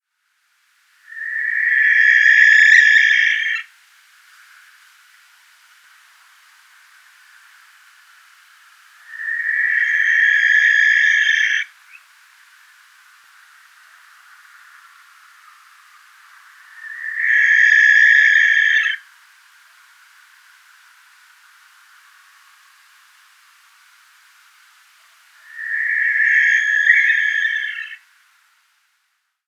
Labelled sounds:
Western Barn Owl (Tyto alba)
- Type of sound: call
- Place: Klerksdorp, Southern DC, North West, South Africa
- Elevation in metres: 1300
- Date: 2019-08-17 19:30
- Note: In centre of town at playing field. Vehicle noise reduced